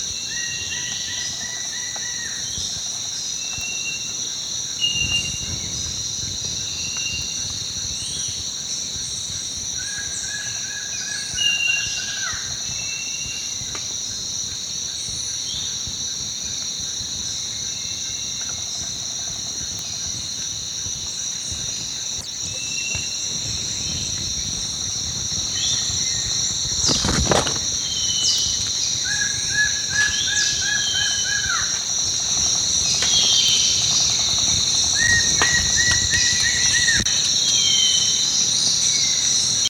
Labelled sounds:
Plain-winged Antshrike (Thamnophilus schistaceus)
- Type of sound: duet